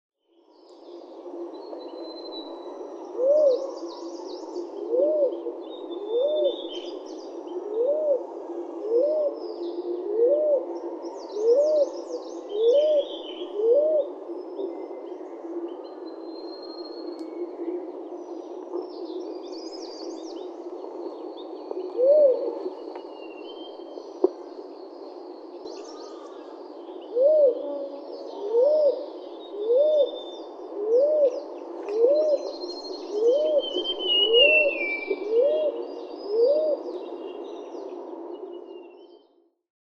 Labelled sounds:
Barred Cuckoo-Dove (Macropygia unchall)
- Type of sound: song
- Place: Shilong - Cherrapunjee rd, Meghalaya, India
- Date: 2018-03-27 09:00